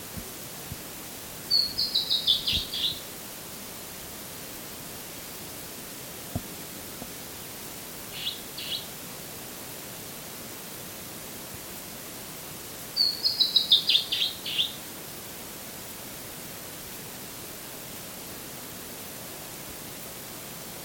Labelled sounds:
Bertoni's Antbird (Drymophila rubricollis)
- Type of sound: song